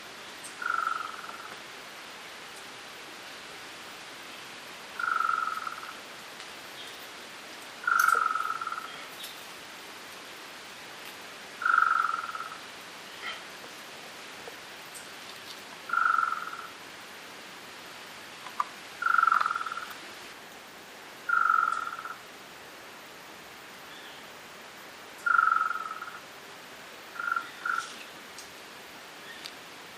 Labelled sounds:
Surucua Trogon (Trogon surrucura)
- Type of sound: call
- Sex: male
- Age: adult
- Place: Taquaral de Goiás, Taquaral de Goiás, Goiás, Brazil
- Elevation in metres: 750
- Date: 2022-05-20 11:31